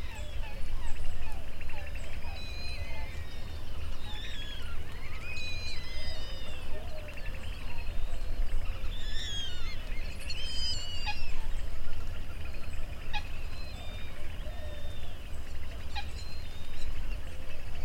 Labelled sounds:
West Indian Whistling Duck (Dendrocygna arborea)
- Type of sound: song